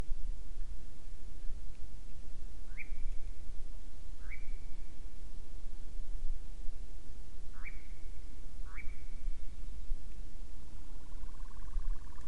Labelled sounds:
European Nightjar (Caprimulgus europaeus)
- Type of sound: call
- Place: Bishops Wood, near Chipnall, Shropshire/Staffordshire, England, United Kingdom
- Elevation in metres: 140
- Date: 2021-05-19 03:30